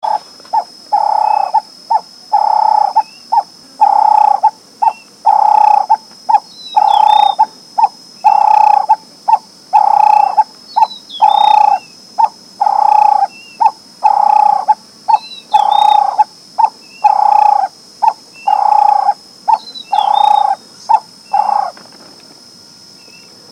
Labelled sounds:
Ring-necked Dove (Streptopelia capicola)
- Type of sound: song
- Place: Benfontijn Gamereserve, Lejweleputswa, Free State, South Africa
- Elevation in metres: 1200
- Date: 2013-01-20